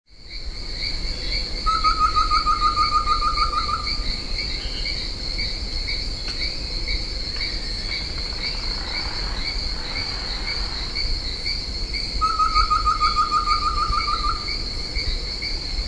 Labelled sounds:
Amazonian Pygmy Owl (Glaucidium hardyi)
- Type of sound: song
- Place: Tipishca Lodge, Madre de Dios, Peru
- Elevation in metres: 200
- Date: 2010-11-02 04:45
- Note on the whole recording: Playback the previous evening, when seen. Not seen while recording